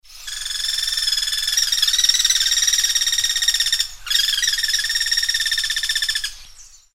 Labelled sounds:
Guira Cuckoo (Guira guira)
- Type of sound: song
- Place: San Javier, Santa Fe, Argentina
- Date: 2007-08-01